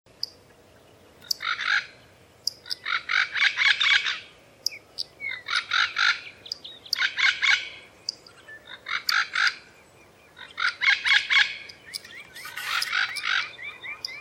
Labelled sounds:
Orange-winged Amazon (Amazona amazonica)
- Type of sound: song
- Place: Terezópolis de Goiás, Fazenda Santa Branca Ecoturismo, Goiás, Brazil
- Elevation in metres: 800
- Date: 2016-08-04 06:41